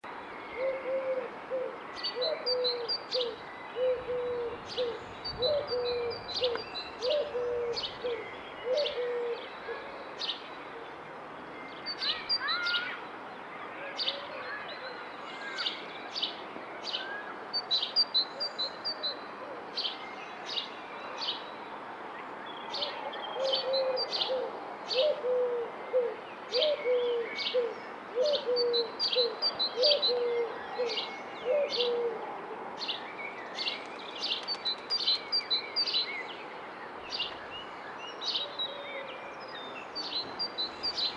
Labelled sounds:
Eurasian Collared Dove (Streptopelia decaocto)
- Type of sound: song
- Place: Leverkusen-Rheindorf Süd, Germany
- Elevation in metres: 40
- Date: 2022-04-27 19:35